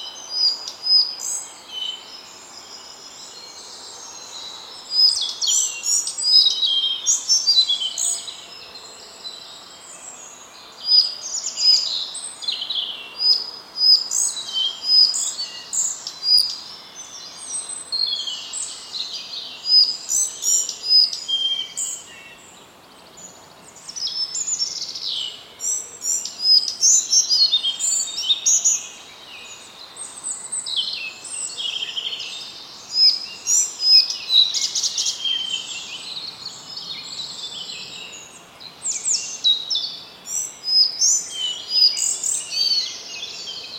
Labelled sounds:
Collared Flycatcher (Ficedula albicollis)